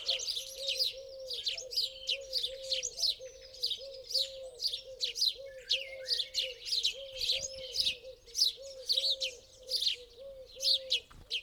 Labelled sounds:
House Sparrow (Passer domesticus)
- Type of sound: call